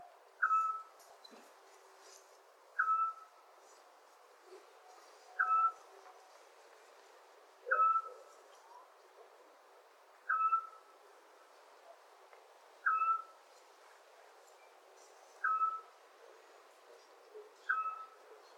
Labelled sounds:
Eurasian Scops Owl (Otus scops)
- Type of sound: song
- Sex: male
- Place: Delft, Delft, Zuid-Holland, Netherlands
- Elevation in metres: 0
- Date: 2021-05-26 22:46
- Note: After the bird was caught (and subsequently released) it appeared to be ringed in Italy